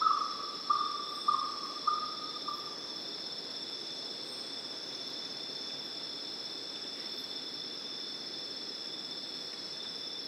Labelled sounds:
Orange-footed Scrubfowl (Megapodius reinwardt)
- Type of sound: song